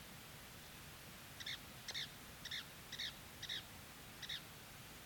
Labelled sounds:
Rufous-breasted Chat-Tyrant (Ochthoeca rufipectoralis)
- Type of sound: call
- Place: El Calvario, Meta, Colombia
- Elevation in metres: 2500
- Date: 2019-01-25 10:00